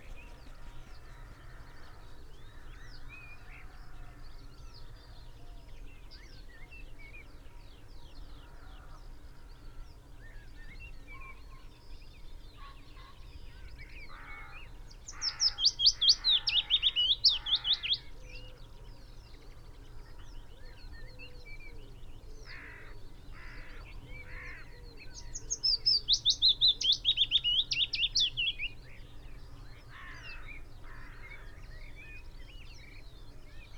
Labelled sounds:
Willow Warbler (Phylloscopus trochilus)
- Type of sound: song